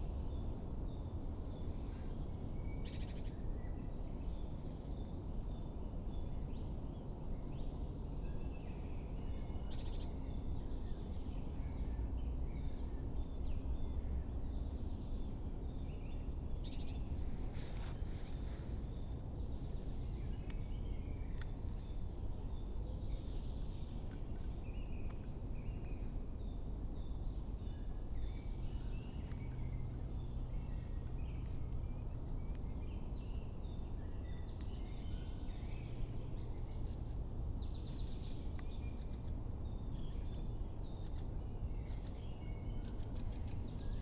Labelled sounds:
Great Tit (Parus major)
- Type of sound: imitation